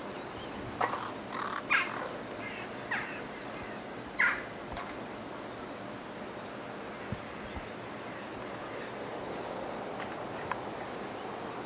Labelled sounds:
Yellow-browed Warbler (Phylloscopus inornatus)
- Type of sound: call
- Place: Cork, County Cork, Ireland
- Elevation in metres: 50
- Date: 2017-10-08 12:30
- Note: Typical calls from an autumn migrant